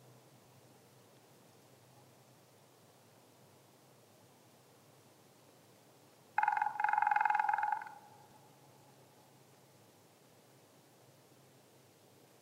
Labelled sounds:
Grey-headed Woodpecker (Picus canus)
- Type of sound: drumming